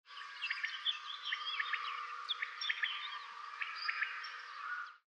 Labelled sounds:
Common Quail (Coturnix coturnix)